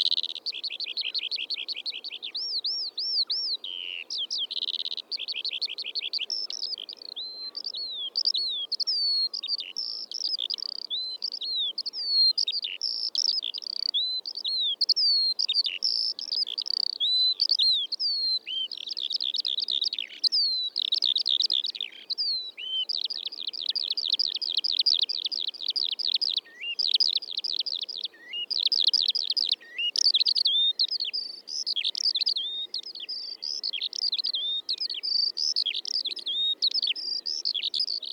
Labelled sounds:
Eurasian Skylark (Alauda arvensis)
- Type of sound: song